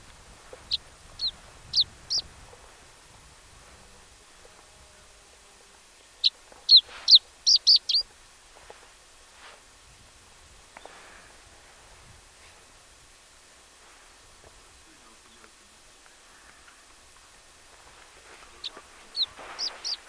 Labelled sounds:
Tibetan Bunting (Emberiza koslowi)
- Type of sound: song